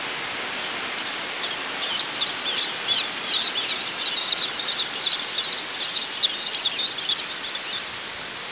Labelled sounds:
White-collared Swift (Streptoprocne zonaris)
- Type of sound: call
- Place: El Salto area, San Luis Potosí, Mexico
- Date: 2000-06-05 17:00
- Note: ID certainty 100%. (Archiv. tape 104 side A track 45 seq. A)